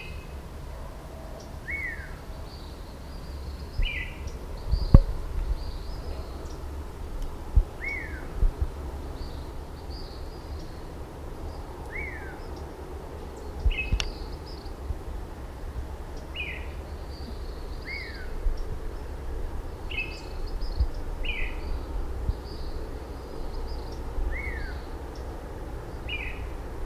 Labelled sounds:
Red-legged Thrush (Turdus plumbeus)
- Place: Puerto Plata, Dominican Republic
- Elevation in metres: 80
- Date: 2015-01-22 07:30
- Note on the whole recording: Screams early in the morning from a river valley in the forest. In tempo and tone they resemble an unusual representative of the nightjar genus Nyctidromus sp. but the start of the screams is different... Does anyone have any versions?